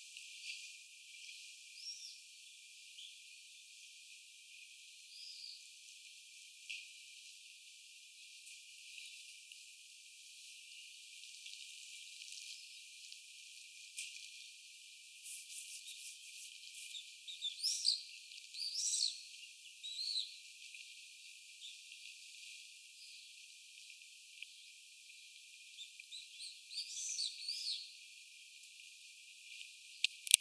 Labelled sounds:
Common Swift (Apus apus)
- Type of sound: flight call